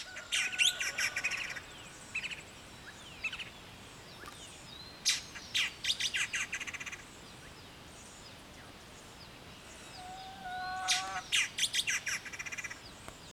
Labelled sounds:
Black-headed Saltator (Saltator atriceps)
- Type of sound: song
- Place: Montaña El Jilguero, Opatoro, Honduras
- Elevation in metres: 1683
- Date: 2012-07-12